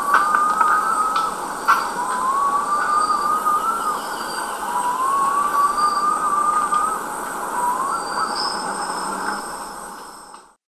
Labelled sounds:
Baudo Guan (Penelope ortoni)
- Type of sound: call